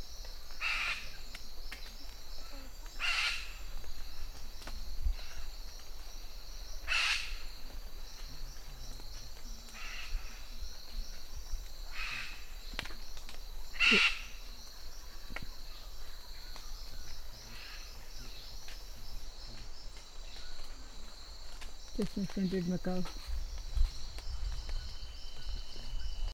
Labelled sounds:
Chestnut-fronted Macaw (Ara severus)
- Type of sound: call